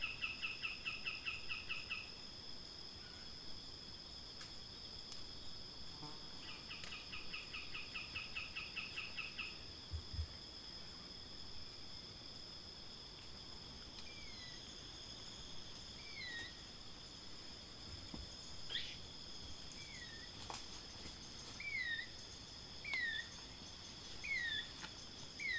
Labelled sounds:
Magdalena Tapaculo (Scytalopus rodriguezi)
- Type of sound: song